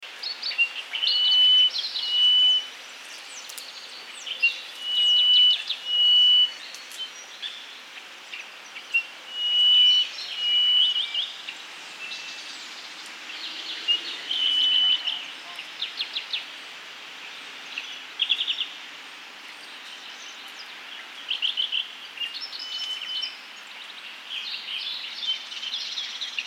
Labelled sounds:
Little Grassbird (Poodytes gramineus)
- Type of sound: song
- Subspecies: goulburni
- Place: Lake Wendouree, Ballarat City, Victoria, Australia
- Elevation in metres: 440
- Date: 2015-10-16 15:47